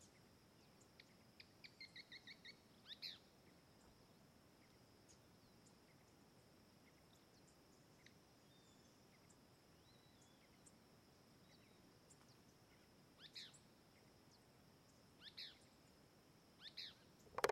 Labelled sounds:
Pale-breasted Spinetail (Synallaxis albescens)
- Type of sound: song